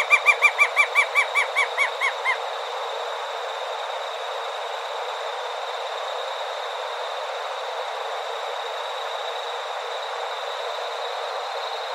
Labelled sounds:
Koepcke's Screech Owl (Megascops koepckeae)
- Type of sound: song